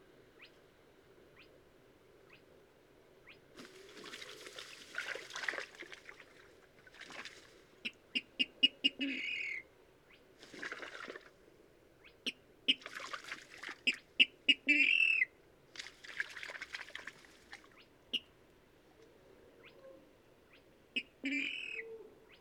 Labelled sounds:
Water Rail (Rallus aquaticus)
- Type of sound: song